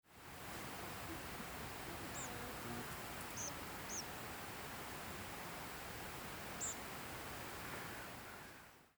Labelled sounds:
Tree Pipit (Anthus trivialis)
- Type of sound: flight call
- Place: Harden Quarries, Penistone, South Yorkshire, England, United Kingdom
- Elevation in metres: 400
- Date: 2022-08-08 07:04
- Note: On migration